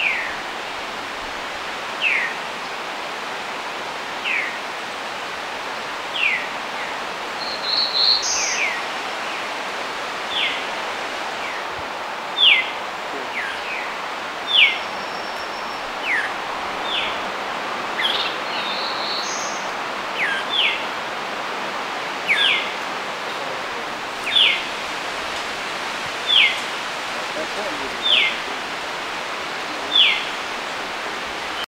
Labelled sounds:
Veery (Catharus fuscescens)
- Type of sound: call